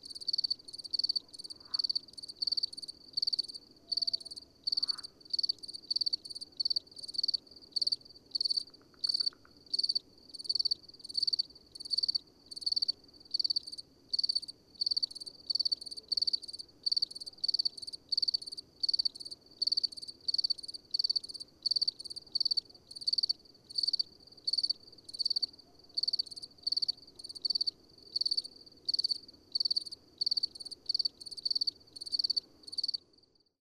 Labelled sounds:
Field Cricket (Gryllus campestris)
- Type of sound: song